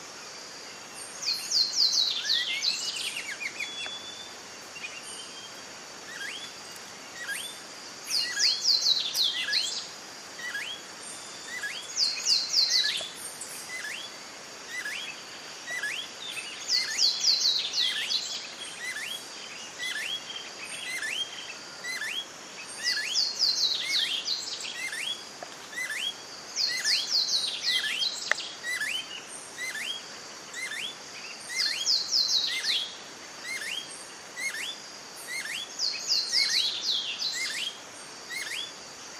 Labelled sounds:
Green-backed Becard (Pachyramphus viridis)
- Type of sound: call
- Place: Cotiporã, Rio Grande do Sul, Brazil
- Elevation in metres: 600
- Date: 2013-02-24 08:00